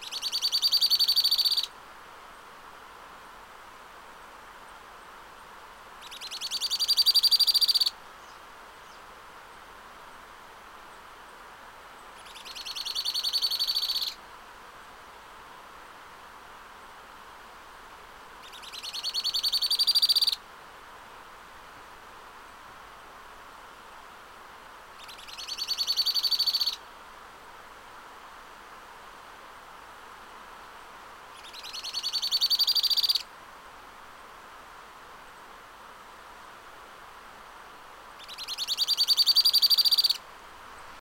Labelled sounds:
Puna Thistletail (Asthenes helleri)
- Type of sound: song